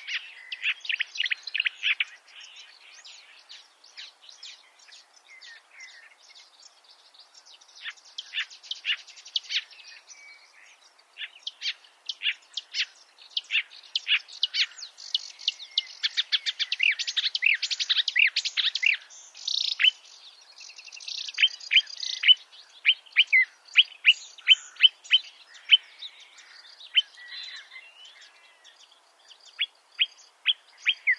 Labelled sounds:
Marsh Warbler (Acrocephalus palustris)
- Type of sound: song